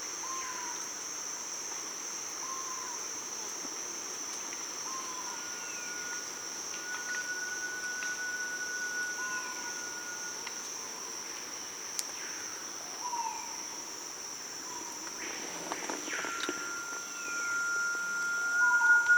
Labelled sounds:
Brazilian Tinamou (Crypturellus strigulosus)
- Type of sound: song